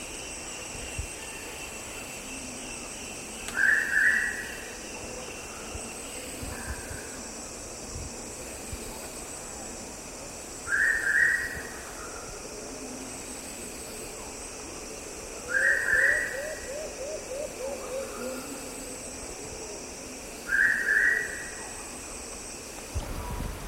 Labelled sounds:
Hooded Pitta (Pitta sordida)
- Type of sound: song